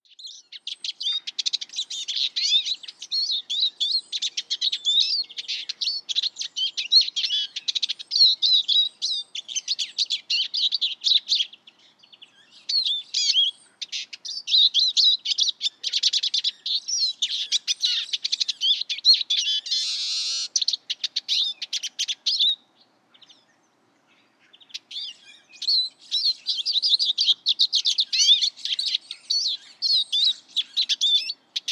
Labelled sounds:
Eurasian Siskin (Spinus spinus)
- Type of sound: song
- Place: Umeå stad, Västerbottens län, Sweden
- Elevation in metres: 10
- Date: 2022-02-03 11:00